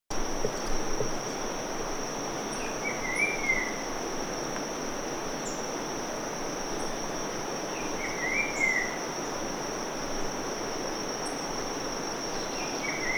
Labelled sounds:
Slate-colored Grosbeak (Saltator grossus)
- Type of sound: song
- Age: adult
- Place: Pava Negra Nature Reserve - Florencia, Caquetá., Colombia
- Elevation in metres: 1400
- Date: 2023-08-21 16:00